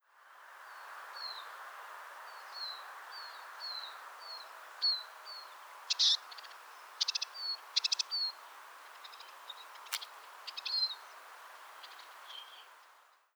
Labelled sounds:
Eurasian Siskin (Spinus spinus)
- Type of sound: flight call
- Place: Tartu, Tartu City, Tartu maakond, Estonia
- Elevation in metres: 60
- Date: 2021-09-01 08:00